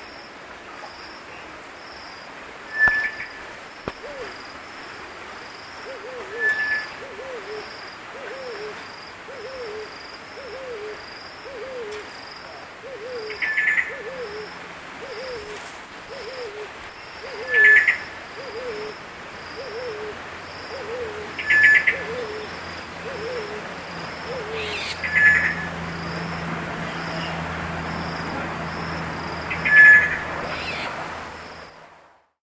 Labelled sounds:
Swamp Boubou (Laniarius bicolor)
- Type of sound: song